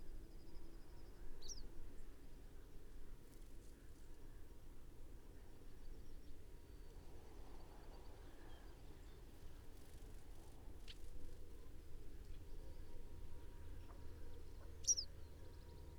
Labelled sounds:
Western Yellow Wagtail (Motacilla flava)